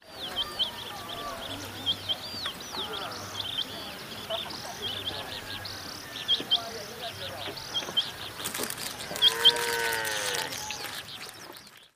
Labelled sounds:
Rain Quail (Coturnix coromandelica)
- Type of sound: call
- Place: Thaton District, Mon State, Myanmar
- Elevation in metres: 10
- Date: 2019-01-20 08:30